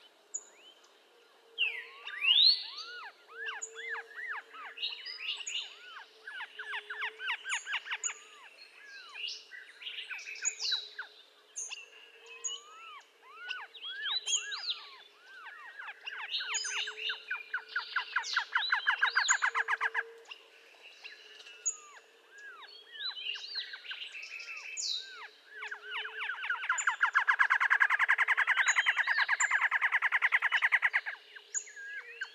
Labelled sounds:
Pacific-slope Flycatcher (Empidonax difficilis)
- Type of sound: call